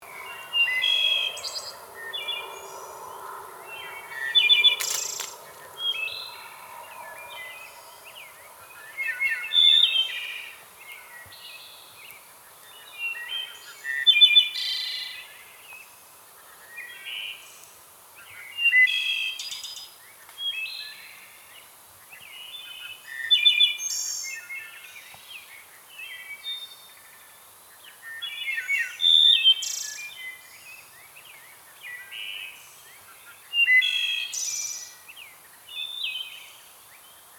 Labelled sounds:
Wood Thrush (Hylocichla mustelina)
- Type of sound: dawn song, song
- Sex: male
- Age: adult
- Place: Stephens State Forest - Middle Area Campground, Lucas County, Iowa, United States
- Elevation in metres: 320
- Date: 2023-07-15 05:00